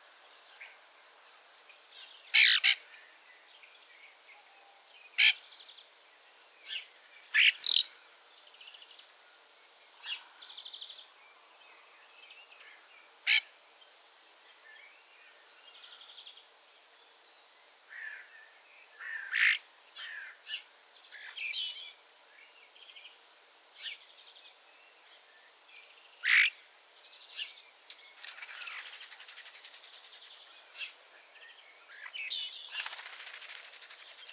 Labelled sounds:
Common Starling (Sturnus vulgaris)